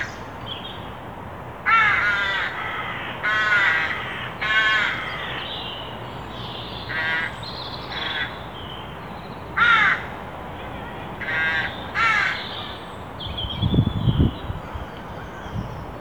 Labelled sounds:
Rook (Corvus frugilegus)